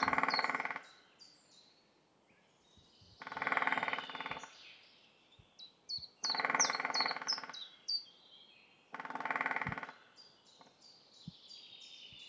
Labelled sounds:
Lesser Spotted Woodpecker (Dryobates minor)